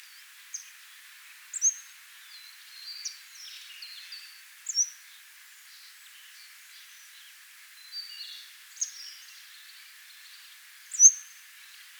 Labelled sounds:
Grey Wagtail (Motacilla cinerea)
- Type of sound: call
- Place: Rechka Mishiha village at Baikal Ringing Station, Tankhoy, Irkutsk, Russian Federation
- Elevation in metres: 461
- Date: 2018-05-27 17:38